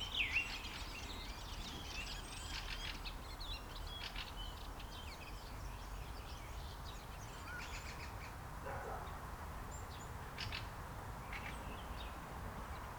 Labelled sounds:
Redwing (Turdus iliacus)
- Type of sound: song